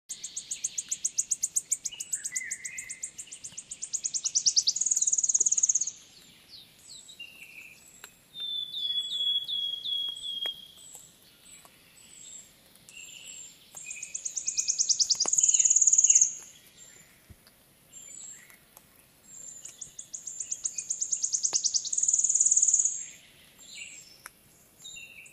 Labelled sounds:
Wood Warbler (Phylloscopus sibilatrix)
- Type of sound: song
- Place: Brandenburg (near Tauche), Brandenburg, Germany
- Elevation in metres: 70
- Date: 2017-05-13 07:45